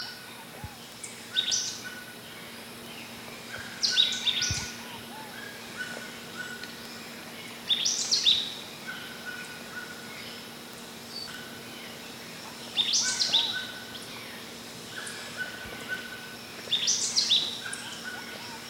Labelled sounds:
White-lored Euphonia (Euphonia chrysopasta)
- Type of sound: song
- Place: El Pauji road, Bolivar 750 -, Venezuela
- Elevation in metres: 950
- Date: 2002-07-31 07:30